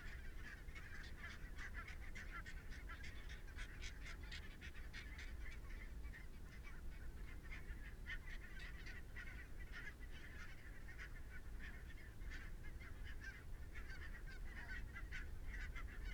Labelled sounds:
Barnacle Goose (Branta leucopsis)